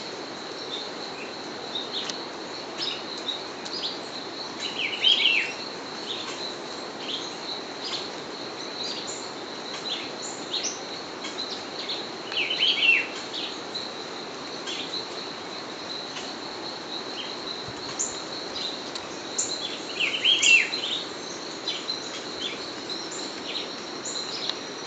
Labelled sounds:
Rufous-browed Peppershrike (Cyclarhis gujanensis)
- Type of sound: song